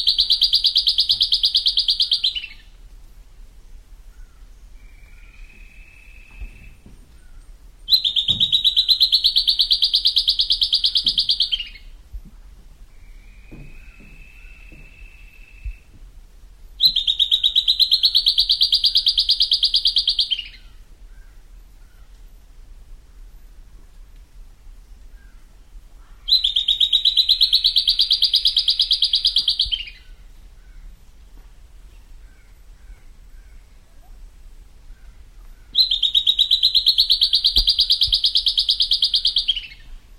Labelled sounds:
Silvered Antbird (Sclateria naevia)
- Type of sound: song